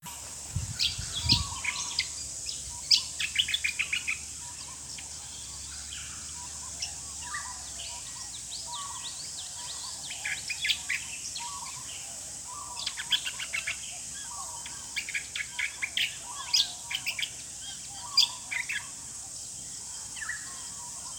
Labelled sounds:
Brown Honeyeater (Lichmera indistincta)
- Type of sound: song
- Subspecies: indistincta
- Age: adult
- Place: Muirhead, City of Darwin, Northern Territory, Australia
- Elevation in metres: 20
- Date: 2022-01-15 08:05
- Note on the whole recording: single bird vocalising while foraging